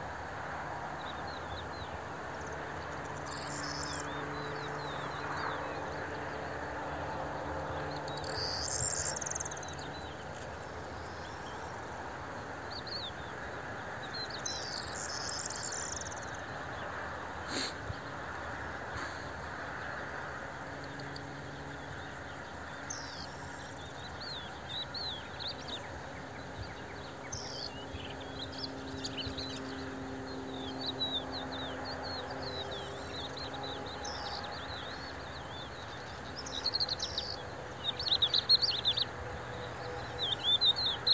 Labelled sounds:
Crested Lark (Galerida cristata)